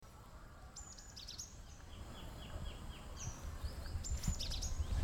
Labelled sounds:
Cinereous Tit (Parus cinereus)
- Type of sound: song
- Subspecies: cinereus
- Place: Bedugul, Tabanan, Bali, Indonesia
- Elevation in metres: 1400
- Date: 2017-03-20 07:00